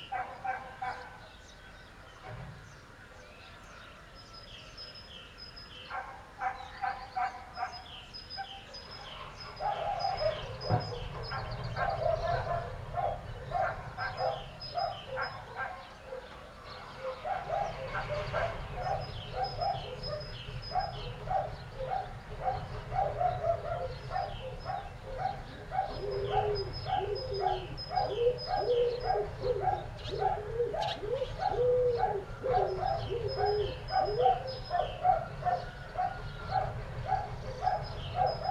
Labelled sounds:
Common Wood Pigeon (Columba palumbus)
- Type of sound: song